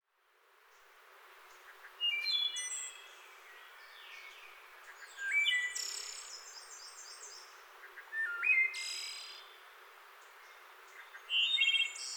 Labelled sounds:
Wood Thrush (Hylocichla mustelina)
- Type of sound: song
- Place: Sewanee, Franklin County, Tennessee, United States
- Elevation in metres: 580
- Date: 2007-05-05 18:40